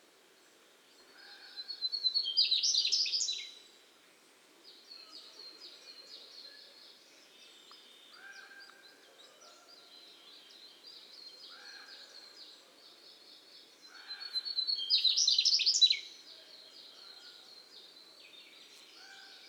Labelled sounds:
Mugimaki Flycatcher (Ficedula mugimaki)
- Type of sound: song
- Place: Road to Teplie Ozera, Irkutsk Oblast, Russian Federation
- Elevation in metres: 480
- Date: 2019-06-20 05:00